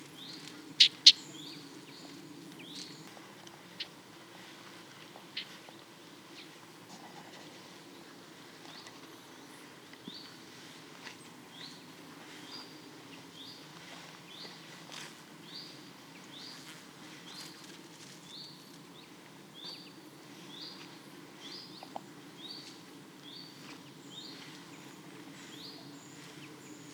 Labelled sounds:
Common Whitethroat (Curruca communis)
- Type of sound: call
- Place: Les Bréviaires, Yvelines, Île-de-France, France
- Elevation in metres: 170
- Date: 2019-08-03 06:30